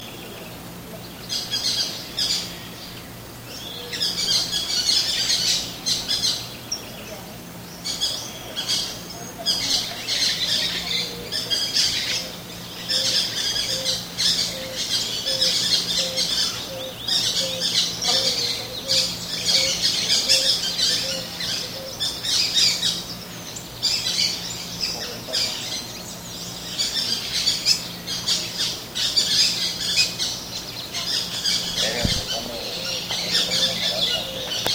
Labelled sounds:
Venezuelan Parakeet (Pyrrhura emma)
- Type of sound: song
- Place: Hacienda Guáquira, San Felipe, Yaracuy, Venezuela
- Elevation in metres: 130
- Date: 2015-07-28 09:00